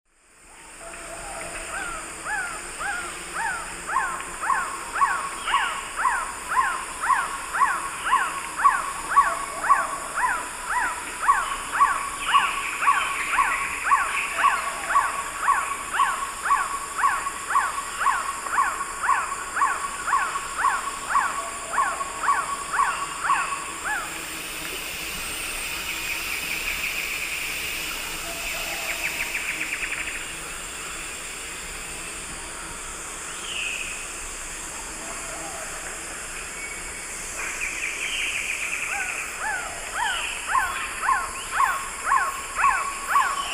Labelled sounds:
Black-tailed Trogon (Trogon melanurus)
- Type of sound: song
- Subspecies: eumorphus
- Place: Orellana: 'Yuturi Lodge', s-bank Río Napo, Ecuador
- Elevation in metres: 220